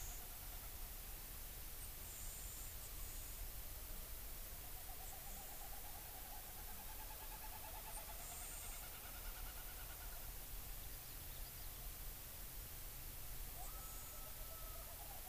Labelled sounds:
LeConte's Sparrow (Ammospiza leconteii)
- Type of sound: song